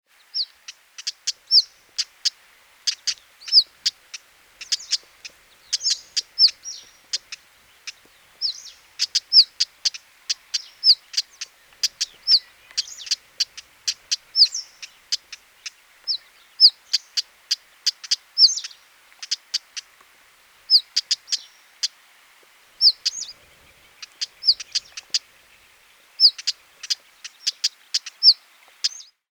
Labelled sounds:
Siberian Stonechat (Saxicola maurus)
- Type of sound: Call
- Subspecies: maurus
- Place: Akchi, Alakol lake, Kazakhstan
- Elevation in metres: 360
- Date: 2013-07-08 10:20
- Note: Wiet' and 'chack' calls